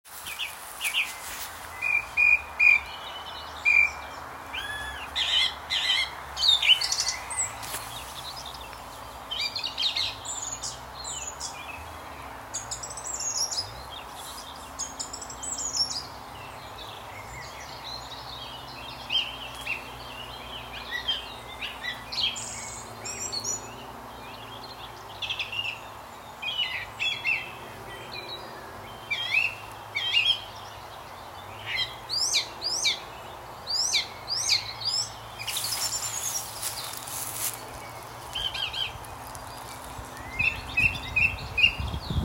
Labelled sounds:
Song Thrush (Turdus philomelos)
- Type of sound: song
- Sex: male
- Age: adult
- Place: Papercourt Lake (near Ripley), Surrey, England, United Kingdom
- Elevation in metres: 20
- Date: 2022-04-30 09:00
- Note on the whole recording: Edited in Audacity - high-pass-filter and normalised -3 decibels bird seen and singing from exposed branch but there was still foliage between me and the bird. subject about 12 ft up in tree